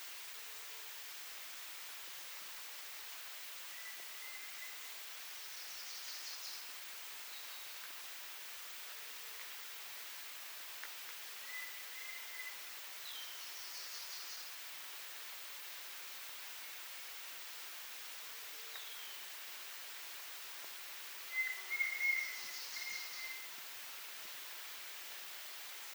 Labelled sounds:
White-bellied Antpitta (Grallaria hypoleuca)
- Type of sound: song